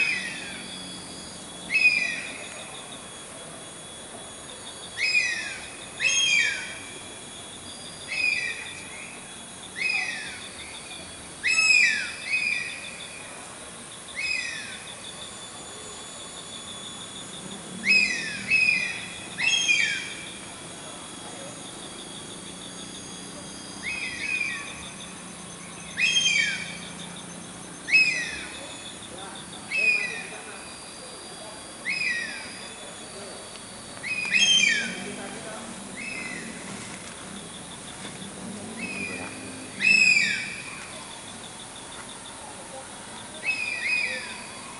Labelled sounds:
Crested Honey Buzzard (Pernis ptilorhynchus)
- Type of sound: flight call